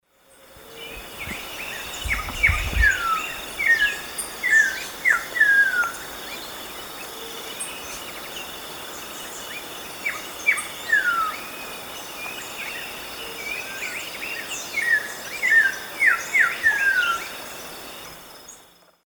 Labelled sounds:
Blue-grey Saltator (Saltator coerulescens)
- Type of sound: song
- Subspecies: azarae
- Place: Zamora-Chinchipe: SE Zumba: turnoff to Chito on La Chonta - El Chorro road, Ecuador
- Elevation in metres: 1200